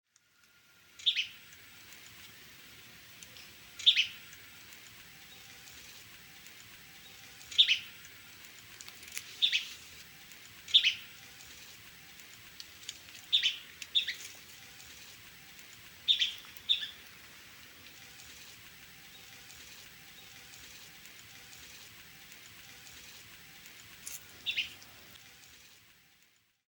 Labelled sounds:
Fuscous Flycatcher (Cnemotriccus fuscatus)
- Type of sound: call
- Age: adult
- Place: Parque Estadual do Grajaú, Rio de Janeiro, RJ, Brazil
- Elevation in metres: 110
- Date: 2021-07-24 10:43